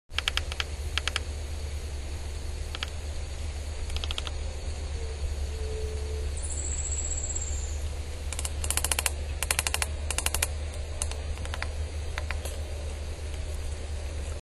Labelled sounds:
White-barred Piculet (Picumnus cirratus)
- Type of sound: drumming
- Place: Salto, Uruguay
- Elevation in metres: 40
- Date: 2015-05-08 09:30